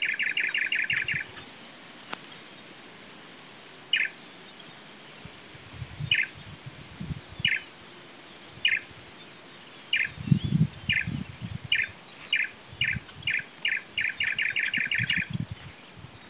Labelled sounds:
Little Rush Warbler (Bradypterus baboecala)
- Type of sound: call